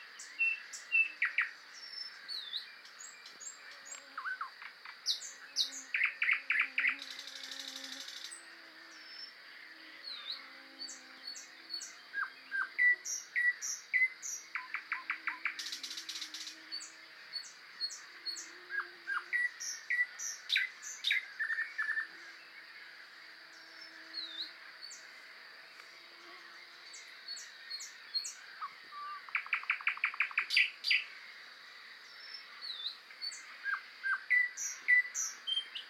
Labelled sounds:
Thrush Nightingale (Luscinia luscinia)
- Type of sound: song